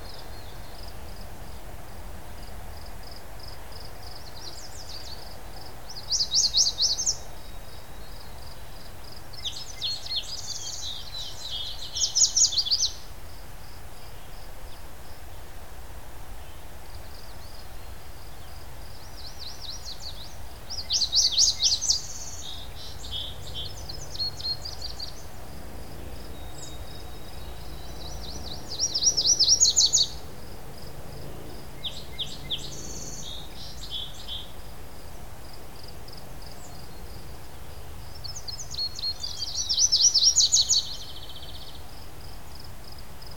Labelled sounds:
Chestnut-sided Warbler (Setophaga pensylvanica)
- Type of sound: song